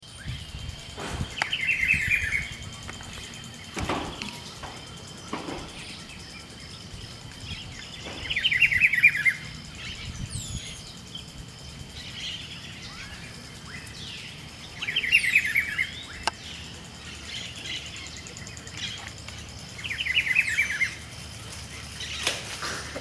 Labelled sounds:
Rufous-browed Peppershrike (Cyclarhis gujanensis)
- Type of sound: call
- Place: San Salvador, San Salvador, San Salvador, El Salvador
- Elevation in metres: 1000
- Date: 2014-03-22 10:00